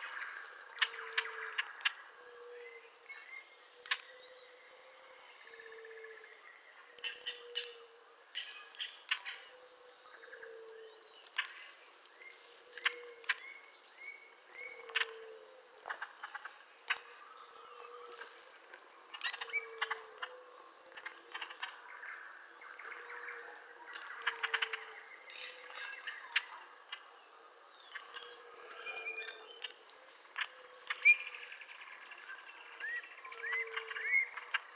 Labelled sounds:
Velvet-fronted Grackle (Lampropsar tanagrinus)